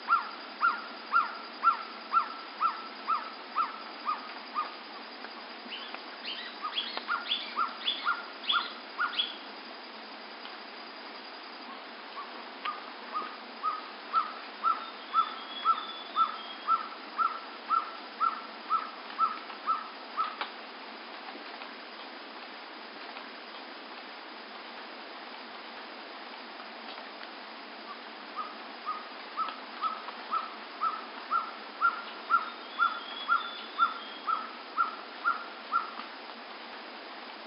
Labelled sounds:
Amazonian Trogon (Trogon ramonianus)
- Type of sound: song